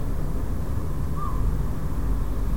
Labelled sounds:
Eurasian Bittern (Botaurus stellaris)
- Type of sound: flight call, nocturnal flight call
- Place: Great Britain (near Hunmanby), North Yorkshire, England, United Kingdom
- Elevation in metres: 60
- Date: 2020-11-06 18:58